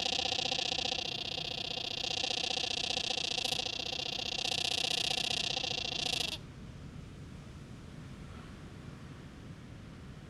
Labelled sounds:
Grey Petrel (Procellaria cinerea)
- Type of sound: song